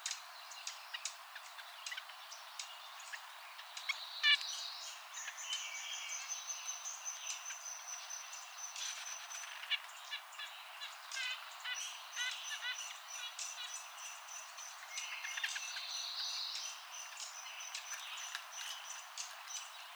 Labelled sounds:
Red-breasted Nuthatch (Sitta canadensis)
- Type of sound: call